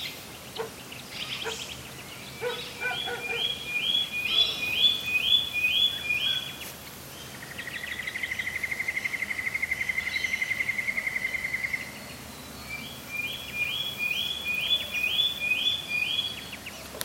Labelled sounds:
Spotted Quail-thrush (Cinclosoma punctatum)
- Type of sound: song